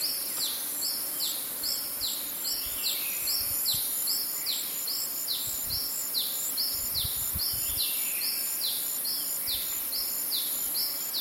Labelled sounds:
Little Spiderhunter (Arachnothera longirostra)
- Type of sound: call
- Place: Parambikulam Tiger Reserve, Palakkad, Kerala, India
- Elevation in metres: 500
- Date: 2015-01-24 10:00